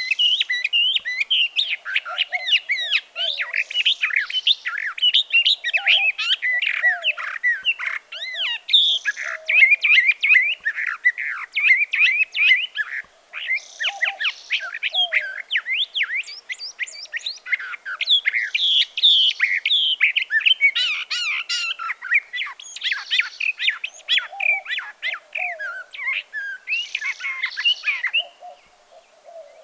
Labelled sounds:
Grey Thrasher (Toxostoma cinereum)
- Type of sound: call